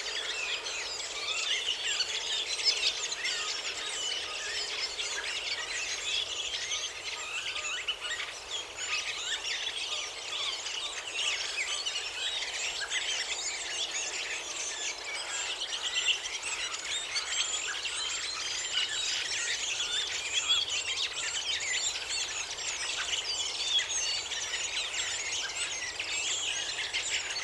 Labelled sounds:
Redwing (Turdus iliacus)
- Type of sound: song